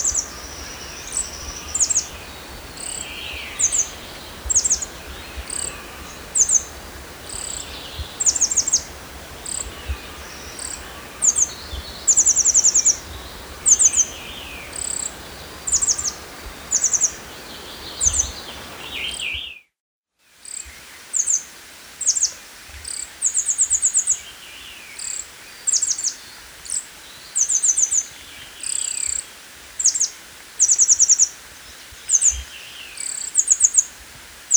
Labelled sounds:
Lemon-rumped Warbler (Phylloscopus chloronotus)
- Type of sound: song